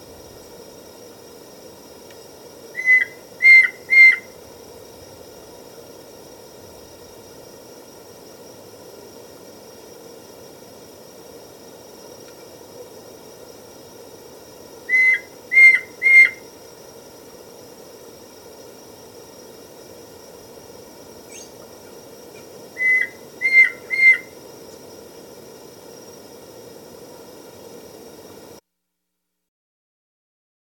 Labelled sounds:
White-bellied Antpitta (Grallaria hypoleuca)